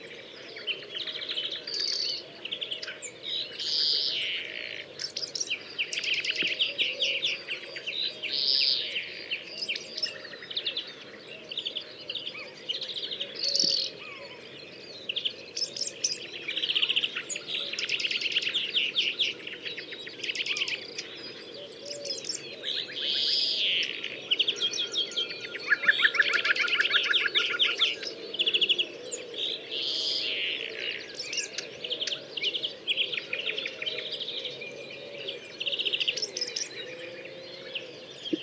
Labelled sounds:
European Greenfinch (Chloris chloris)
- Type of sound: song
- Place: Chassey, Côte-d'Or, Bourgogne-Franche-Comté, France
- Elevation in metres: 311
- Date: 2020-04-12 11:00